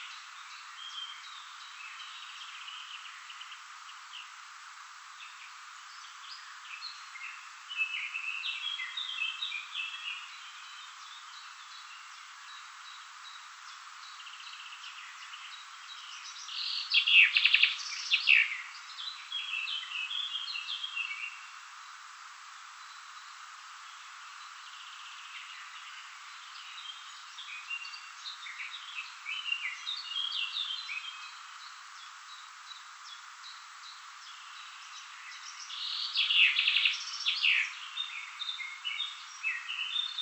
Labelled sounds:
Common Chaffinch (Fringilla coelebs)
- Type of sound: song